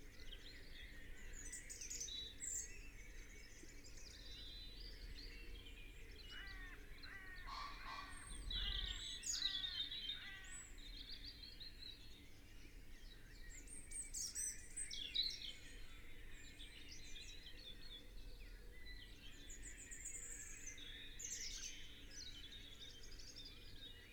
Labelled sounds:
Common Blackbird (Turdus merula)
- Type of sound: song